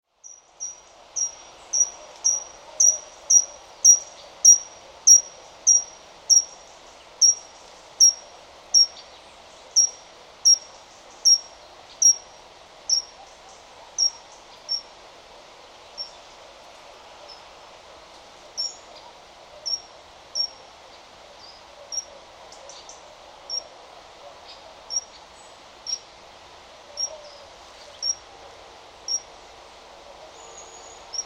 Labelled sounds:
Short-toed Treecreeper (Certhia brachydactyla)
- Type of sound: call
- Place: Sisalde, Ames, A Coruña, Galicia, Spain
- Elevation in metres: 30
- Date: 2022-11-03 18:30